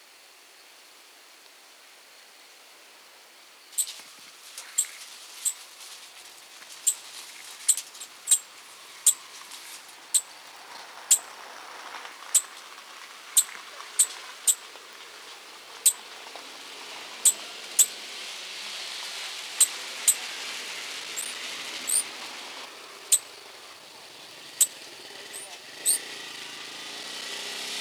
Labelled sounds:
Pale-naped Brushfinch (Atlapetes pallidinucha)